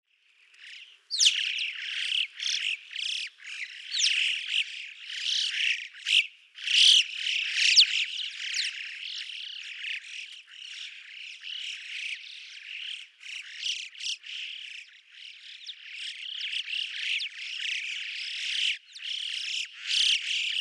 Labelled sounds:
Alpine Chough (Pyrrhocorax graculus)
- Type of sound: flight call
- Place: La Val·lota, Asturies, Spain
- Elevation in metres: 1700
- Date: 2021-02-28 10:30